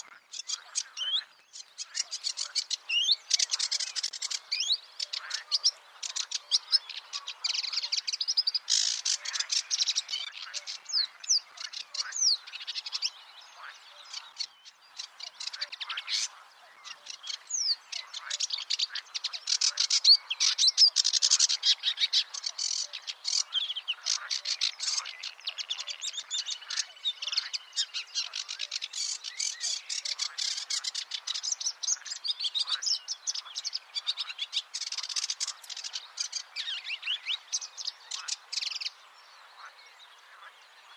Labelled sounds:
Sedge Warbler (Acrocephalus schoenobaenus)
- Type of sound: song
- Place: Cosqueville, Manche, Normandie, France
- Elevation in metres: 0
- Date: 2018-04-21 12:00